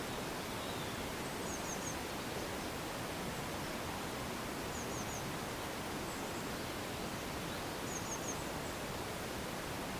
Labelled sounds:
Great Tit (Parus major)
- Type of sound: call
- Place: Great Britain (near Warminster), Wiltshire, England, United Kingdom
- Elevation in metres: 110
- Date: 2021-02-16 17:00